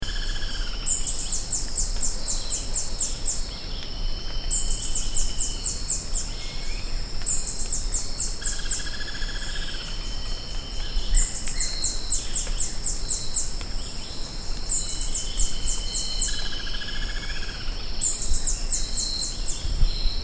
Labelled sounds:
Rufous-throated Sapphire (Hylocharis sapphirina)
- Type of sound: song
- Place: Porto Seguro, Bahia, Brazil
- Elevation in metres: 80
- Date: 2012-10-17 06:30
- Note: FNJV 29837 - Casa da Floresta